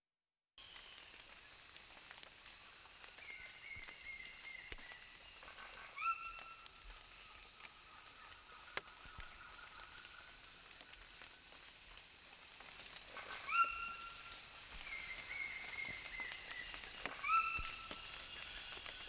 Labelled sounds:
White-throated Toucan (Ramphastos tucanus)
- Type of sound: song
- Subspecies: cuvieri
- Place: PNN Chiribiquete, Solano, Caquetá, Colombia
- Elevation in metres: 350
- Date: 2000-01-04